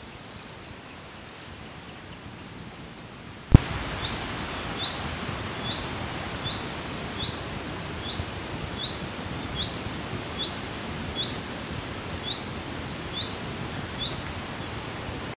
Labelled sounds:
Red-breasted Flycatcher (Ficedula parva)
- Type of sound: call